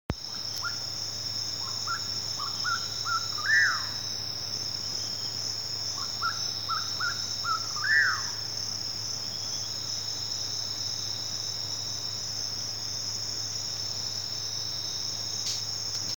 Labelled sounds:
Pauraque (Nyctidromus albicollis)
- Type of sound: call
- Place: Río Santiago Nature Resort, Masica, Atlántida, Honduras
- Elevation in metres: 160
- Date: 2017-01-05 05:30